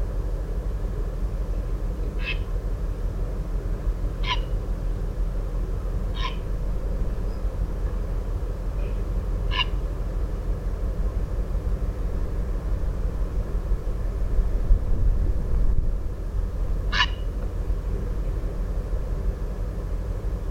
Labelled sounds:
Purple Heron (Ardea purpurea)
- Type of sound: nocturnal flight call